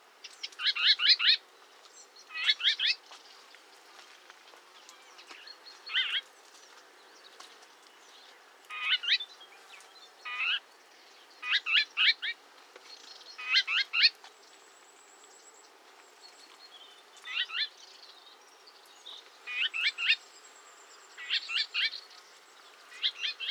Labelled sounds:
Common Whitethroat (Curruca communis)
- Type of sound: call
- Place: Rogliano, Haute-Corse, Corse, France
- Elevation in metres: 0
- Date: 2023-05-09 08:00